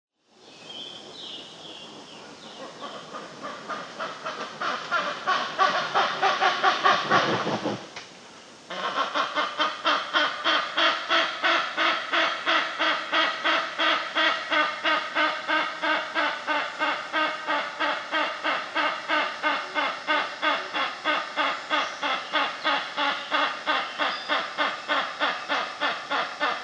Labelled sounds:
Blyth's Hornbill (Rhyticeros plicatus)
- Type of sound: call
- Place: Kaitare'ei, Kunua District, Autonomous Region of Bougainville, Papua New Guinea
- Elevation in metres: 625
- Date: 2019-10-25 11:00